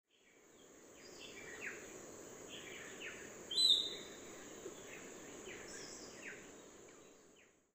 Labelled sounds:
Samoan Starling (Aplonis atrifusca)
- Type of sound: call
- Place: Upolu, Lake Lanoto'o, Western Samoa
- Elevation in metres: 650
- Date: 2012-07-06 08:51
- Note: Bird calling from mid strata of secondary forest